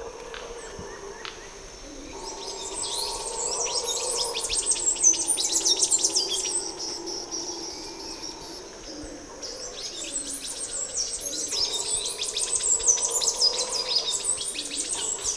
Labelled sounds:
Palm Tanager (Thraupis palmarum)
- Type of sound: song